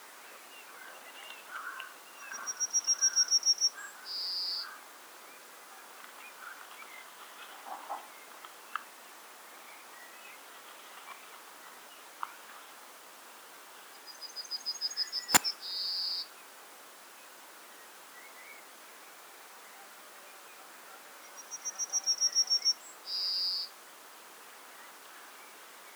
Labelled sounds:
Yellowhammer (Emberiza citrinella)
- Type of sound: song